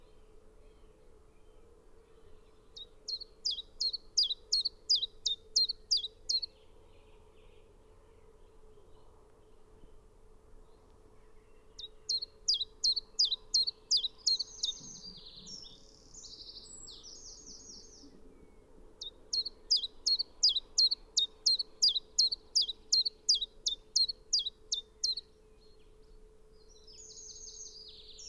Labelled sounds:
Common Chiffchaff (Phylloscopus collybita)
- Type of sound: song
- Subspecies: collybita
- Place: Ryedale District, (near West Lutton), North Yorkshire, England, United Kingdom
- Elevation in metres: 100
- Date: 2019-04-13 06:22